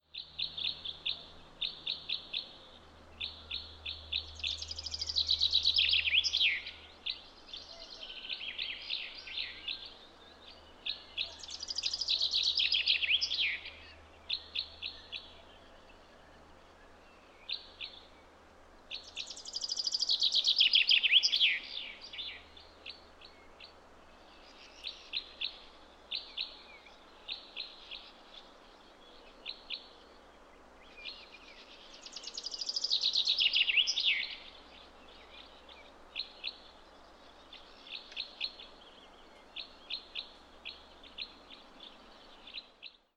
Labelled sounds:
Red Crossbill (Loxia curvirostra)
- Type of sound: flight call
- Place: Umeå stad, Västerbottens län, Sweden
- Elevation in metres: 10
- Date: 2020-06-09 07:00